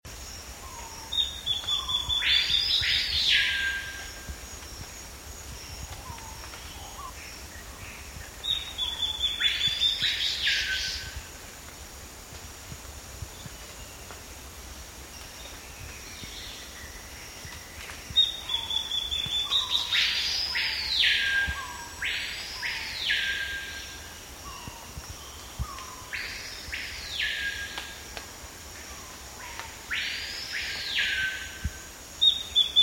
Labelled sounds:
Guianan Warbling Antbird (Hypocnemis cantator)
- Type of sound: song
- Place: Iwokrama Forest, Guyana
- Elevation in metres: 90
- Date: 2008-07-31 13:30